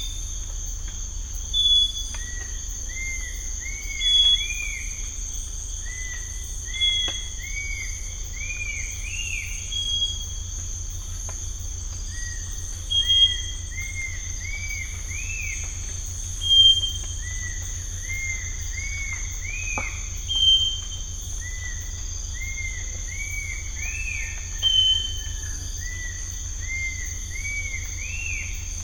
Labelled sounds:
Southern Nightingale-Wren (Microcerculus marginatus)
- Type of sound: song